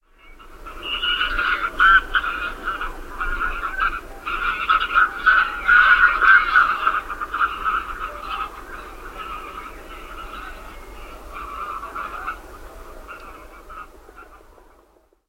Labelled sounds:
Greylag Goose (Anser anser)
- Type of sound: call
- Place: Oulunsalo, Oulu, Finland
- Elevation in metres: 0
- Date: 2011-04-16 06:00